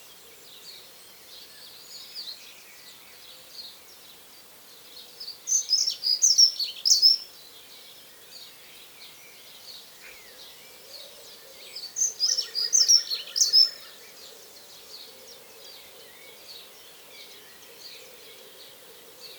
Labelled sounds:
Dunnock (Prunella modularis)
- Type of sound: song